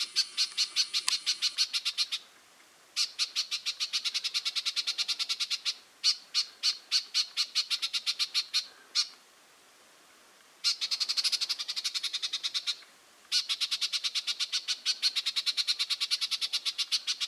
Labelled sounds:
Yemen Warbler (Curruca buryi)
- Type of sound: alarm call